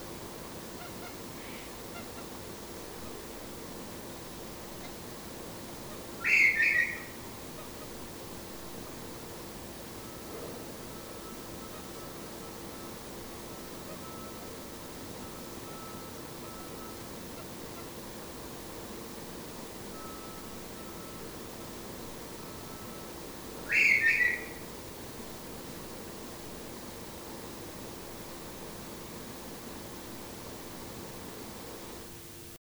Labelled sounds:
Brown Tinamou (Crypturellus obsoletus)
- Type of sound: call